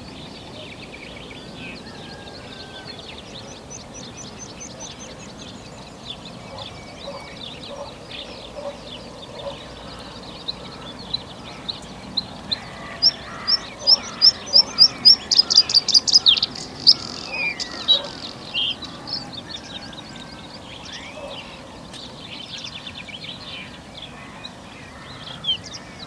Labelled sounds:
Bluethroat (Luscinia svecica)
- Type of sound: song